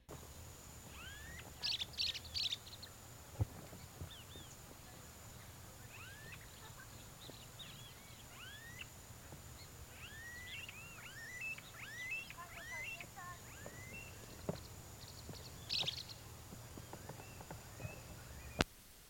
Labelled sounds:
Social Flycatcher (Myiozetetes similis)
- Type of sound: song
- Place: Meta, Cabuyaro, Colombia
- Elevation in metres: 488
- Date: 1994-11-02